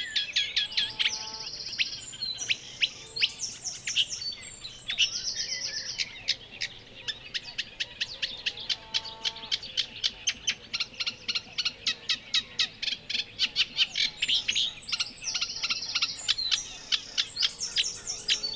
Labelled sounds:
Eurasian Reed Warbler (Acrocephalus scirpaceus)
- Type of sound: song